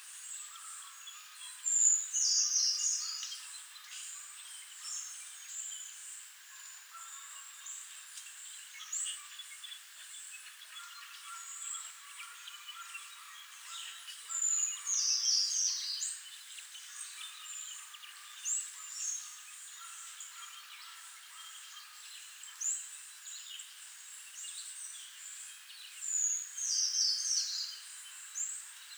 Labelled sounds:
Brown Creeper (Certhia americana)
- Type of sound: song
- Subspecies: alticola
- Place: Mex DF entrance Desierto de los Leones, Mexico
- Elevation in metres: 2900
- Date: 2023-07-05 07:01